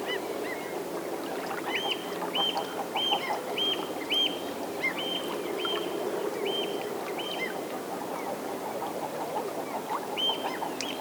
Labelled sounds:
Common Eider (Somateria mollissima)
- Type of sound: song